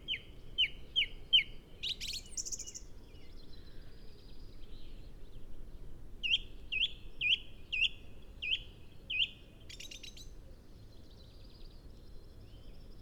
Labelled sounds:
Song Thrush (Turdus philomelos)
- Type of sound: song